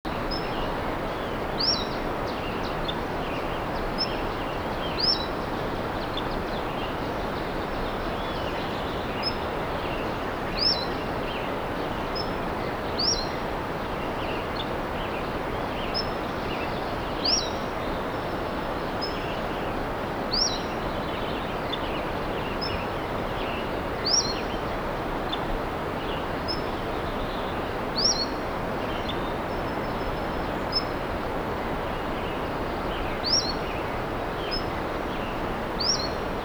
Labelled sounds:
Cordilleran Flycatcher (Empidonax occidentalis)
- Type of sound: song
- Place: Rocky Mountain National Park, CO, United States
- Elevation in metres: 2700
- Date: 2009-07-02 09:00